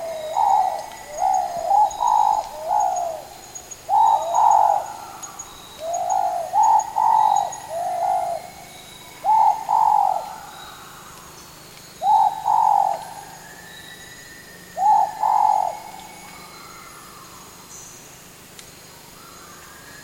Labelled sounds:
Ochre-bellied Boobook (Ninox ochracea)
- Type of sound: song